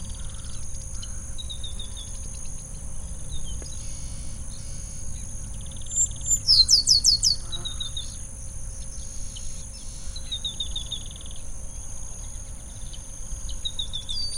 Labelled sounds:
Grey-breasted Crake (Laterallus exilis)
- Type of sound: call
- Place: Bragança, Para, Brazil
- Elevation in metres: 10
- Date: 2013-03-18 06:30
- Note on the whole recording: salt marsh